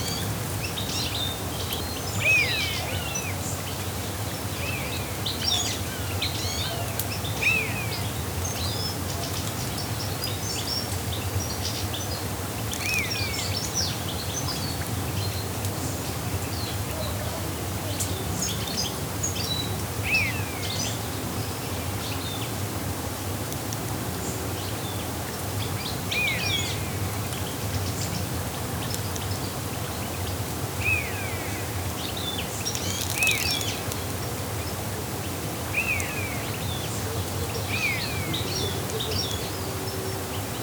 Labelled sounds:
Common Buzzard (Buteo buteo)
- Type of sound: song